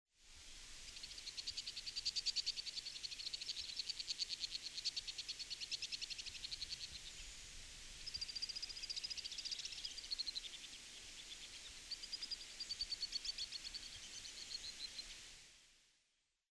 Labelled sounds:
White-throated Swift (Aeronautes saxatalis)
- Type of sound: call
- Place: Sycamore Campground, Chiricahua Mtns, Cochise County, Arizona, United States
- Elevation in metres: 1900
- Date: 2017-05-28 18:35